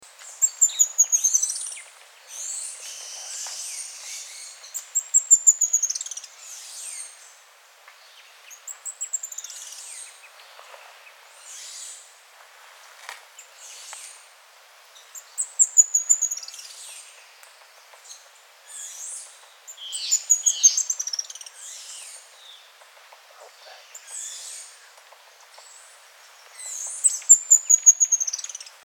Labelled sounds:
Tepui Spinetail (Cranioleuca demissa)
- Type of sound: song
- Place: La Escalera, Sierra de Lema, Bolívar, Venezuela
- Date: 2007-01-01 11:45